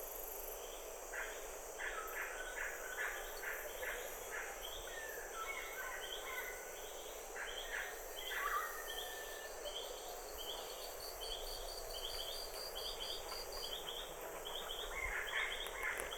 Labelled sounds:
Black-capped Tinamou (Crypturellus atrocapillus)
- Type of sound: song